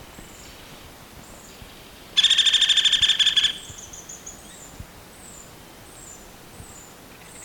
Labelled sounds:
Crimson-mantled Woodpecker (Colaptes rivolii)
- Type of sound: call
- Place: Bosque Shollet, Villa Rica-Oxapampa Road, Pasco, Peru
- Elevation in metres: 2400
- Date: 2012-06-22 18:00